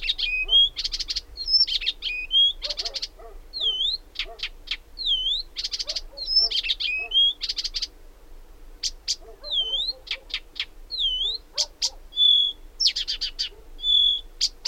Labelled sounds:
Blyth's Reed Warbler (Acrocephalus dumetorum)
- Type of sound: song